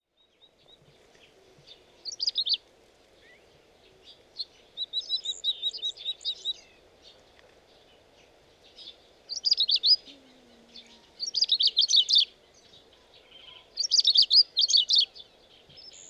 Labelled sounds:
Long-tailed Rosefinch (Carpodacus sibiricus)
- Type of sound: song
- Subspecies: ussuriensis
- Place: Muraviovka Park, Russian Federation
- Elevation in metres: 120
- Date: 2016-05-23 08:46